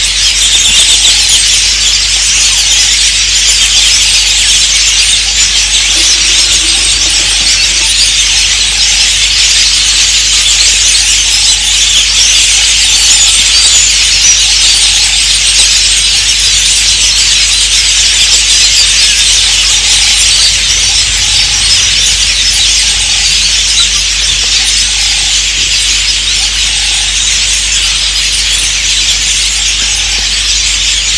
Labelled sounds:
Wattled Starling (Creatophora cinerea)
- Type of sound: call